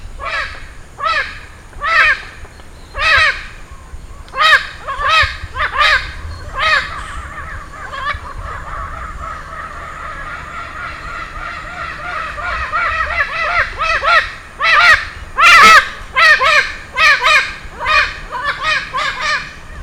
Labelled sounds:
Festive Amazon (Amazona festiva)
- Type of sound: flight call
- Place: Manacapuru, Amazonas, Brazil
- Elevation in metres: 10
- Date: 2016-10-22 16:00